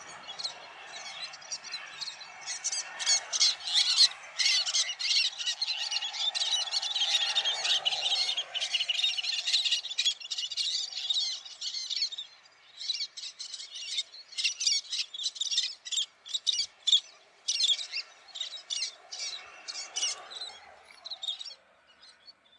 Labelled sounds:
Least Tern (Sternula antillarum)
- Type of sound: call